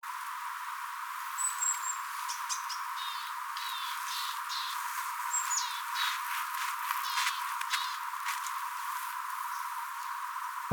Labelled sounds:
Willow Tit (Poecile montanus)
- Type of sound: call
- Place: Cheboksary, gorod Cheboksary, Chuvashia, Russian Federation
- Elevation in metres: 150
- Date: 2014-03-10 11:30